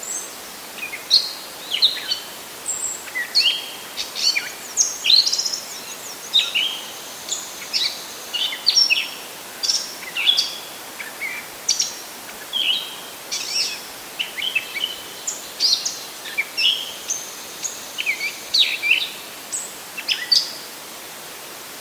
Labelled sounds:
Grey Catbird (Dumetella carolinensis)
- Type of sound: song